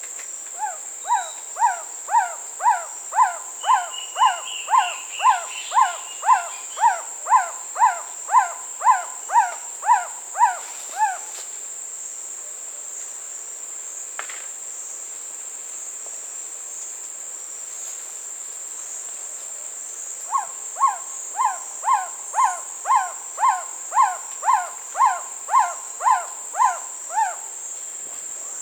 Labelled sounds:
Black-tailed Trogon (Trogon melanurus)
- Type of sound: song
- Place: Atalaia do Norte, State of Amazonas, Brazil
- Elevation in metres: 80
- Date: 2019-01-15 08:35